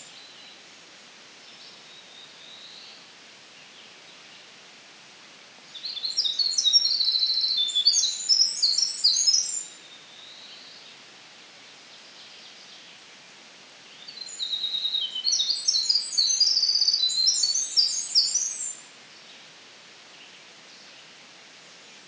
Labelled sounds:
Winter Wren (Troglodytes hiemalis)
- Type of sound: song